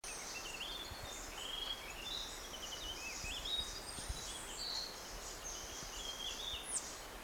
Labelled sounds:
Russet-crowned Warbler (Myiothlypis coronata)
- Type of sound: call
- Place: Reserva Natural La Riviera, Palestina, Huila, Colombia
- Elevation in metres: 2100
- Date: 2015-12-26 07:00